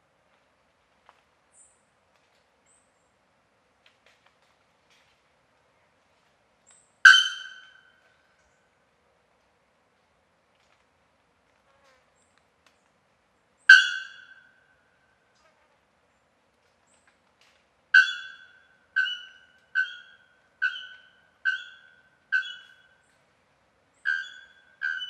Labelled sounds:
Bare-throated Bellbird (Procnias nudicollis)
- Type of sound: song